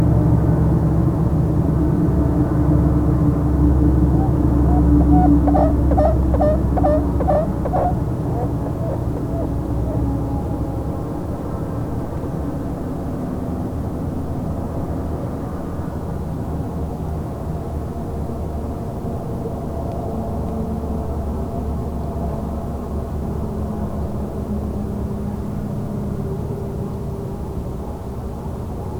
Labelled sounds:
Grey-breasted Seedsnipe (Thinocorus orbignyianus)
- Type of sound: song
- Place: 105 km W Patacamaya, Oruro, BO, Bolivia
- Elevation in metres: 4100
- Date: 2005-12-07 07:12
- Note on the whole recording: track T564. Habitat: Altiplano; rocky dry gullies. Weather: Clear. Perch height: ?m. Distance to observer: 25m. Id-ed by: Voice. Sex of main vocalizer: M?. Number vocalizing: 1